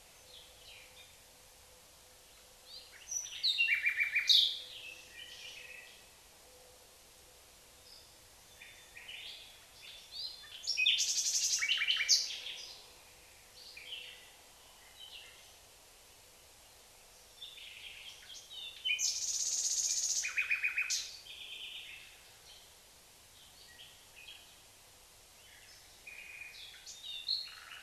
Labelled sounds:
Common Nightingale (Luscinia megarhynchos)
- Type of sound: song